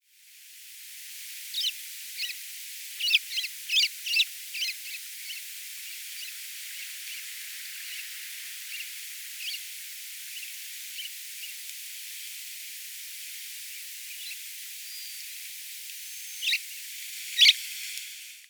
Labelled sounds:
Andean Swallow (Orochelidon andecola)
- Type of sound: flight call
- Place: Parinacota, XV Region, Chile
- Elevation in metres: 4400
- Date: 2019-09-21 11:00